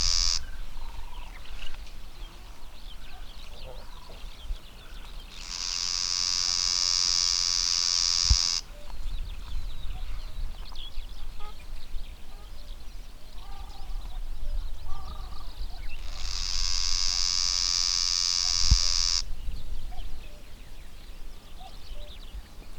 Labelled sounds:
Chinese Bush Warbler (Locustella tacsanowskia)
- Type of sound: song